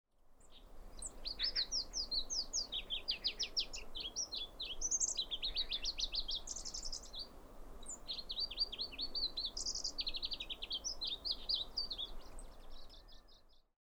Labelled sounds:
Pallas's Leaf Warbler (Phylloscopus proregulus)
- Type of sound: song
- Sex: male
- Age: adult
- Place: Beijing Olympic Forest Park, China
- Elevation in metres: 50
- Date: 2020-04-10 6:30
- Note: Beijing Olympic Forest Park